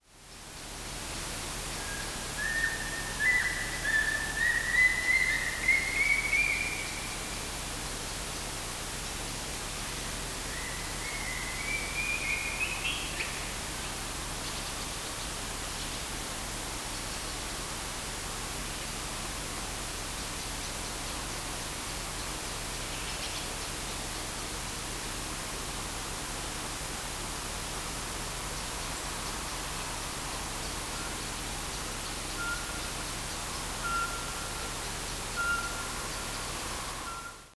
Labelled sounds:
Eurasian Pygmy Owl (Glaucidium passerinum)
- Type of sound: call, song
- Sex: female, male
- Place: Dresden, Sachsen, Germany
- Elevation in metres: 260
- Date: 2022-09-03 05:48
- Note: 0:01 Male scale 0:10 Female scale 0:30 Male hooting